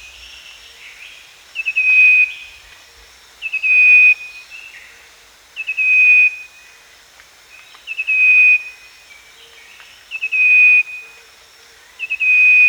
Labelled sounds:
Striped Wren-Babbler (Kenopia striata)
- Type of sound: song